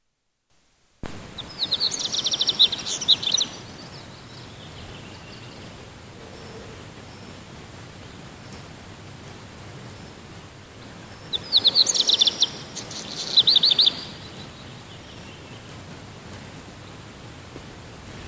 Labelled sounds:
Black Redstart (Phoenicurus ochruros)
- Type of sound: song
- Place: Tidaholm, Tidaholm Municipality, Västra Götalands län, Sweden
- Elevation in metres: 150
- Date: 2020-05-31 07:00